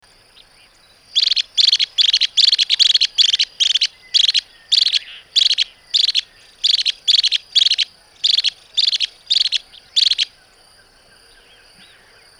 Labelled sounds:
Rufous-sided Pygmy Tyrant (Euscarthmus rufomarginatus)
- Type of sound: call
- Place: Pampa de San Lorenzo, Riberalta, Beni, Bolivia
- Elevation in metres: 160
- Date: 2013-08-30 08:20
- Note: response to playback from one of a pair of birds moving through low bushes in fairly open, very grassy cerrado